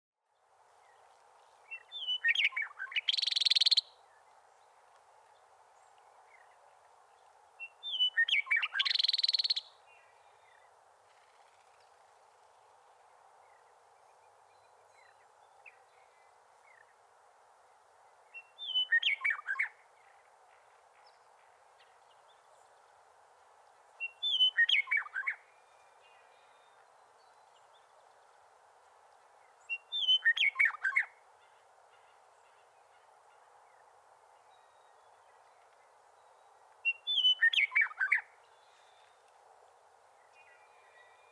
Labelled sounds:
Western Meadowlark (Sturnella neglecta)
- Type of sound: call, song
- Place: Tijuana Slough NWR, trail from south end of 5th street, Imperial Beach, California, United States
- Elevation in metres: 0
- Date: 2012-03-04 10:47